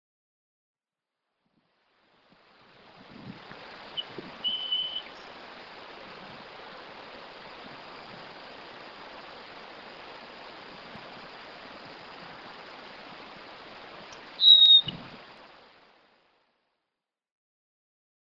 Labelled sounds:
Grassland Sparrow (Ammodramus humeralis)
- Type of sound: song
- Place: Itu, São Paulo, Brazil
- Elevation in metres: 600
- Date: 2009-09-26 10:00